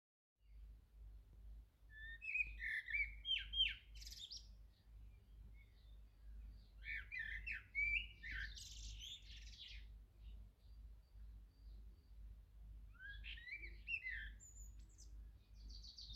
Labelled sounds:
Common Blackbird (Turdus merula)
- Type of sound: song
- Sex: male
- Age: adult
- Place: Coudray, Mayenne, Pays de la Loire, France
- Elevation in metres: 70
- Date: 2020-04-15 17:00